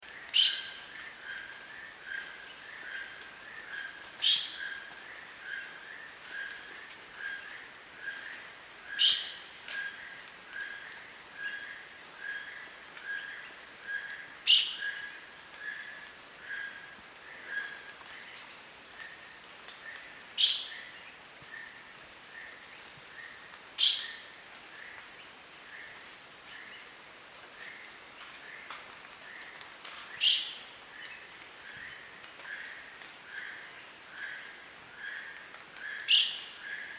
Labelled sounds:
Olivaceous Flatbill (Rhynchocyclus olivaceus)
- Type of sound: call
- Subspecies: bardus
- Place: Pipeline Road, Soberania NP, Panama
- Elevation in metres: 50
- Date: 2016-12-23